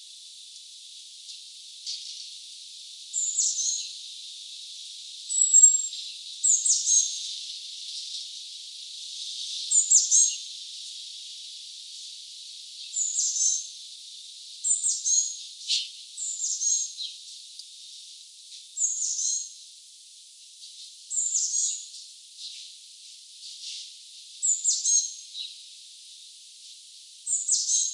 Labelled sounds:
Eurasian Blue Tit (Cyanistes caeruleus)
- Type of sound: call